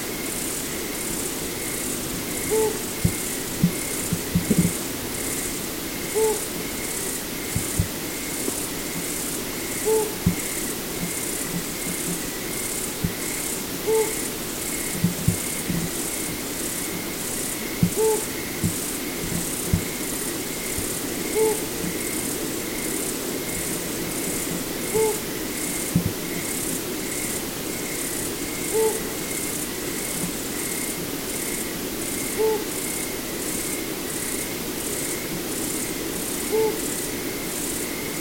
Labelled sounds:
Flammulated Owl (Psiloscops flammeolus)
- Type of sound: call